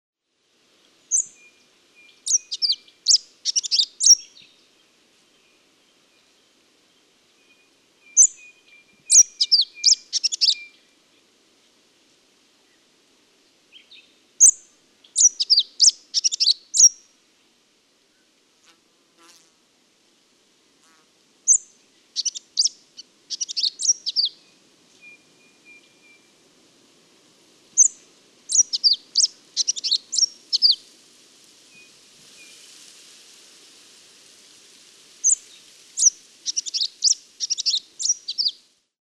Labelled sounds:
Eastern Miombo Sunbird (Cinnyris manoensis)
- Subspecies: pintoi